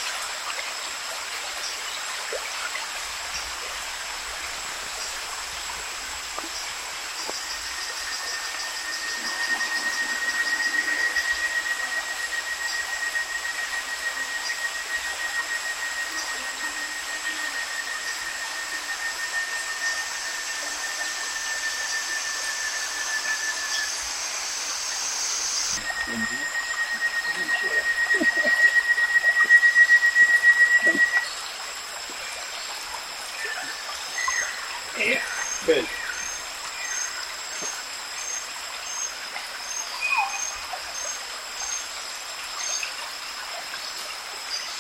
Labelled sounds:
Shining Flycatcher (Myiagra alecto)
- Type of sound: song